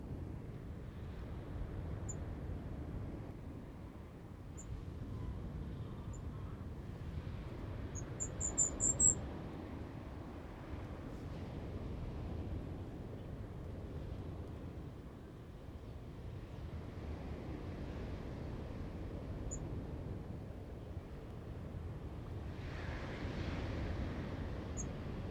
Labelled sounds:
Common Firecrest (Regulus ignicapilla)
- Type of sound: call
- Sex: male
- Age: adult
- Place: Kilnsea, East Riding of Yorkshire, England, United Kingdom
- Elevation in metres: 0
- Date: 2021-04-16 09:50
- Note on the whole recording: • Zoom H1 and dodotronic microphone with parabolic